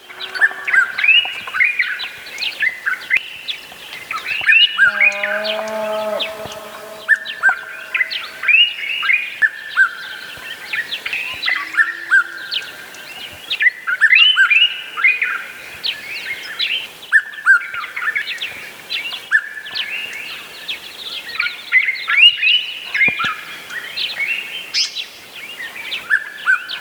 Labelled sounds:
Red-chested Cuckoo (Cuculus solitarius)
- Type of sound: call
- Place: Potchefstroom, Southern DC, North West, South Africa
- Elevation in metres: 1400
- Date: 2019-02-19 06:00
- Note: Just a different call for the cuckoo. Not the normal three notes, only two and sometimes one